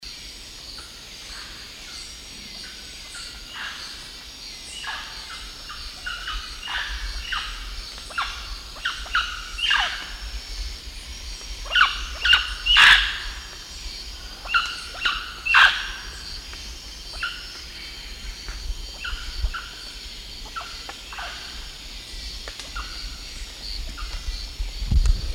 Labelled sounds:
Kawall's Amazon (Amazona kawalli)
- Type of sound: flight call
- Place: Cristalino Jungle Lodge, MT, Brazil
- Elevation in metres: 260
- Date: 2000-09-16 07:33
- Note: Pedras trail - terra firme forest - 3 birds